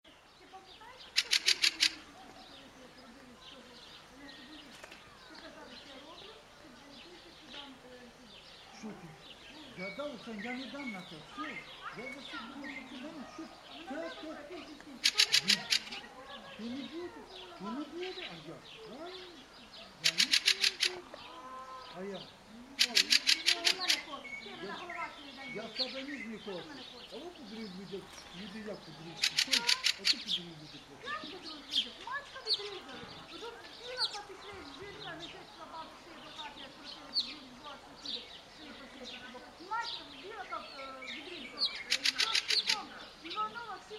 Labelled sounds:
Fieldfare (Turdus pilaris)
- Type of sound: call
- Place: Toky, Pidvolochys'kyi district, Ternopil's'ka oblast, Ukraine
- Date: 2015-06-25